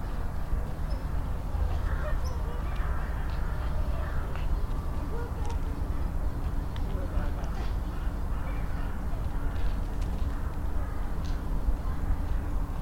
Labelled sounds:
Carrion Crow (Corvus corone)
- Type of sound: call